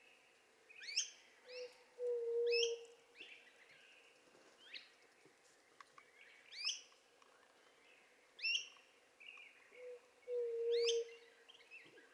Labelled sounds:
Nutting's Flycatcher (Myiarchus nuttingi)
- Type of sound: dawn song